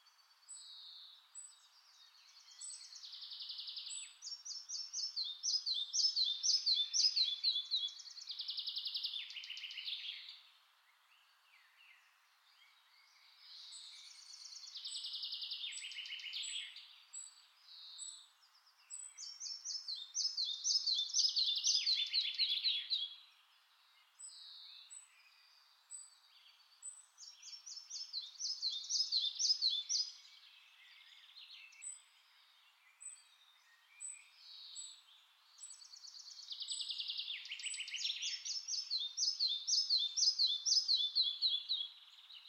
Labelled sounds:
Red-breasted Flycatcher (Ficedula parva)